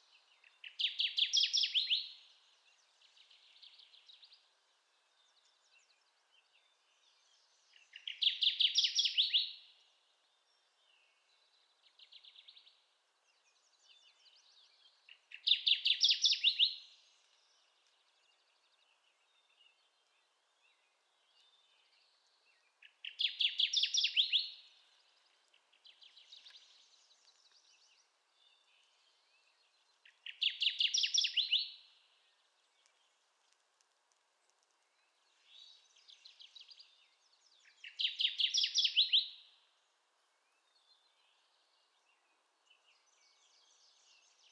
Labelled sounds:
Kirtland's Warbler (Setophaga kirtlandii)
- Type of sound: song